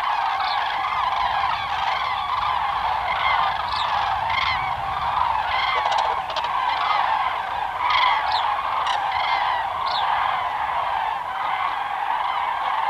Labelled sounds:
Common Crane (Grus grus)